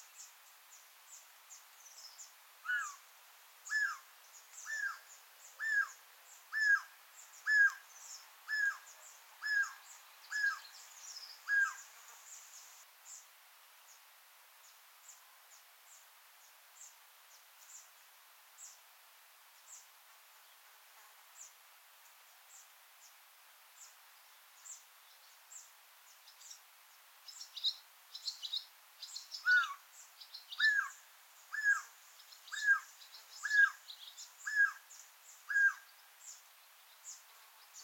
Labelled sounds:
Great Spotted Cuckoo (Clamator glandarius)
- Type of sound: song